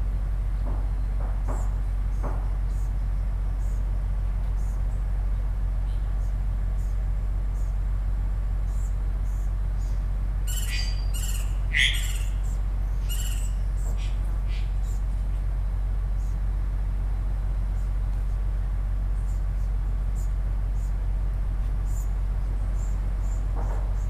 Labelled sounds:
Three-wattled Bellbird (Procnias tricarunculatus)
- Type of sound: song